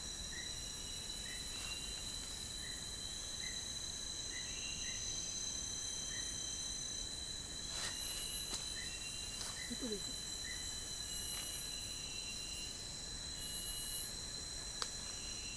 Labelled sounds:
Blue-eared Barbet (Psilopogon duvaucelii)
- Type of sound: call